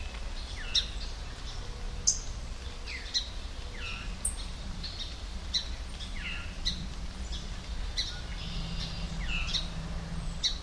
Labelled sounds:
Song Sparrow (Melospiza melodia)
- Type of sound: alarm call, call
- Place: Millbury, Worcester, Massachusetts, United States
- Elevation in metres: 180
- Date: 2013-06-27 09:00